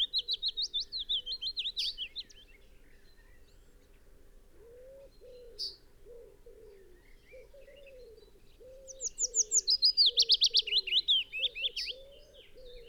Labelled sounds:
Willow Warbler (Phylloscopus trochilus)
- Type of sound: song